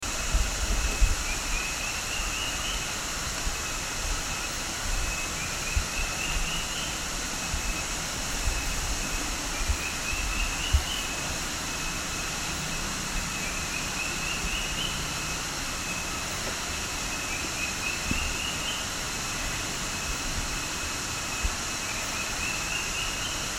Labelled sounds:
Square-tailed Drongo-Cuckoo (Surniculus lugubris)
- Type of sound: song
- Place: Tegallalang, Kabupaten Gianyar, Bali, Indonesia
- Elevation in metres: 500
- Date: 2017-10-21 11:30
- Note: In an open secondary forest covering a canyon